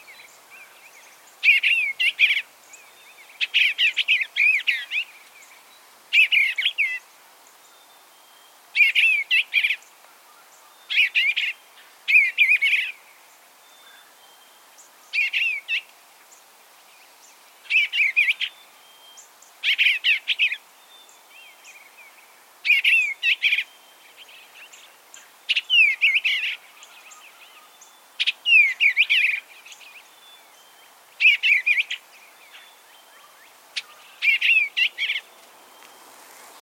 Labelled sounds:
Eastern Bluebird (Sialia sialis)
- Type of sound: song